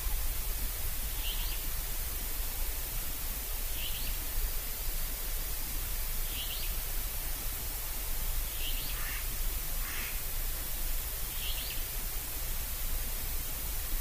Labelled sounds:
Alder Flycatcher (Empidonax alnorum)
- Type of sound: song